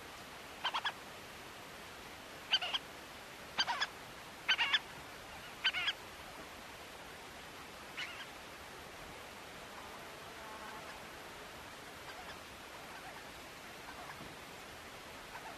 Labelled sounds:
Collared Pratincole (Glareola pratincola)